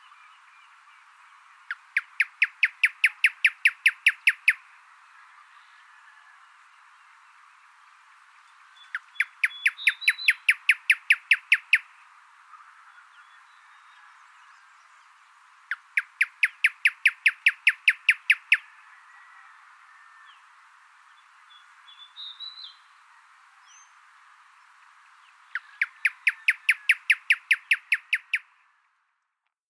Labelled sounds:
Elegant Crescentchest (Melanopareia elegans)
- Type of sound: song